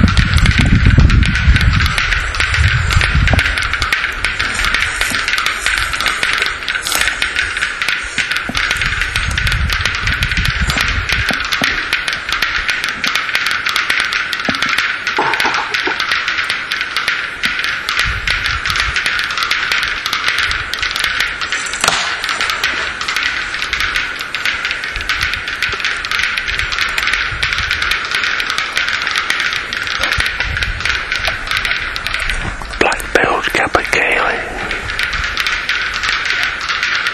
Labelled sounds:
Black-billed Capercaillie (Tetrao urogalloides)
- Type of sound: km east of Ulaan Bator ? lekking